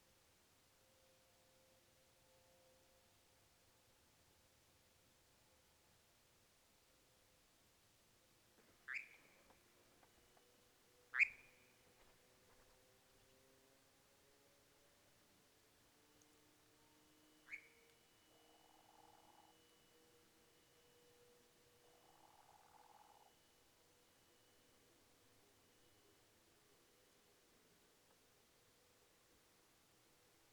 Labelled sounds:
European Nightjar (Caprimulgus europaeus)